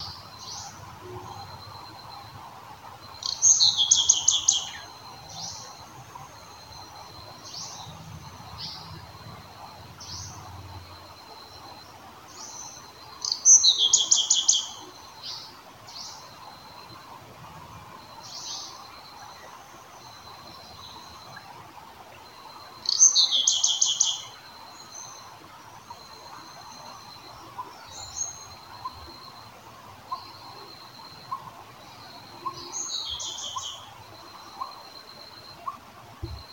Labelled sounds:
Blue-throated Blue Flycatcher (Cyornis rubeculoides)
- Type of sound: call, song
- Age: adult
- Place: Alagarmalai R.F., Madurai, Tamil Nadu, India
- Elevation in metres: 360
- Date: 2021-11-14 17:30